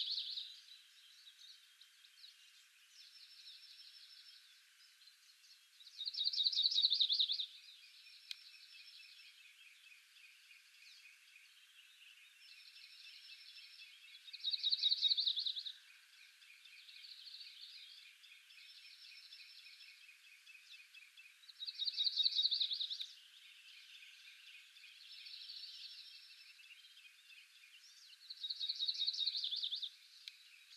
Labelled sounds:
Audubon's Warbler (Setophaga auduboni)
- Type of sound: song